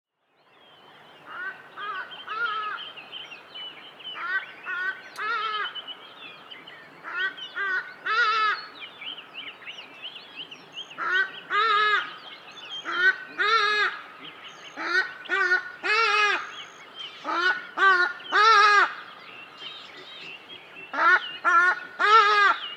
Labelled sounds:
Hadada Ibis (Bostrychia hagedash)
- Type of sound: flight call
- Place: Mogalakwena (near Melk River), Waterberg District Municipality, Limpopo, South Africa
- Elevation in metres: 1200
- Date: 2023-09-11 07:00